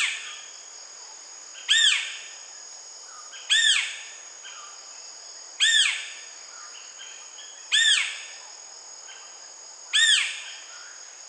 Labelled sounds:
Blue-winged Pitta (Pitta moluccensis)